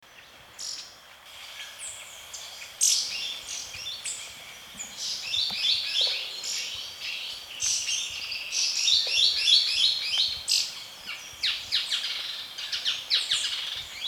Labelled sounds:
Yellow-green Grosbeak (Caryothraustes canadensis)
- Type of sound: song
- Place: Mata do Passarinho, Macarani-BA, Bahia, Brazil
- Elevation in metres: 700
- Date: 2019-09-25 07:30